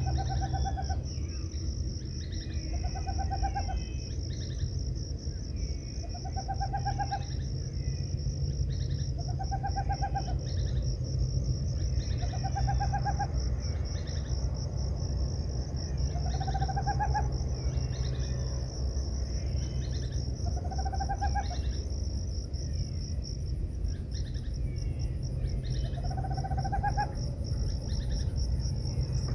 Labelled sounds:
Tropical Screech Owl (Megascops choliba)
- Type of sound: song